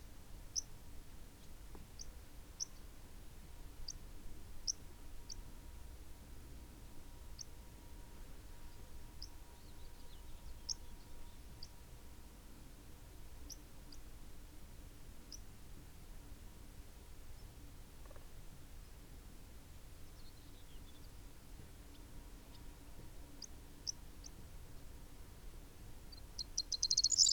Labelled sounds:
Corn Bunting (Emberiza calandra)